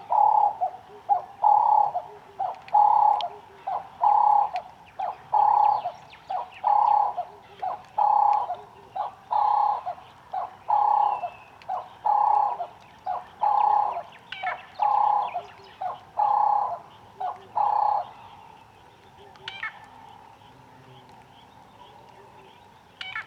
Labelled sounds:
Ring-necked Dove (Streptopelia capicola)
- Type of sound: song